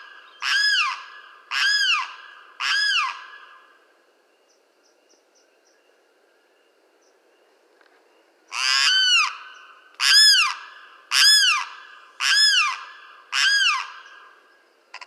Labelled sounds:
Limpkin (Aramus guarauna)
- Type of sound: call